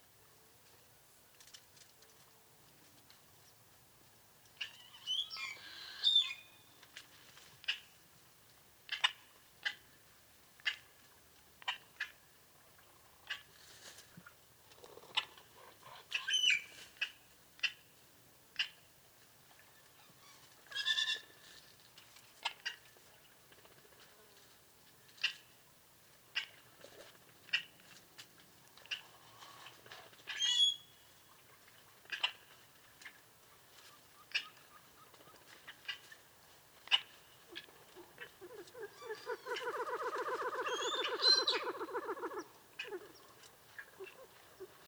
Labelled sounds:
Pied-billed Grebe (Podilymbus podiceps)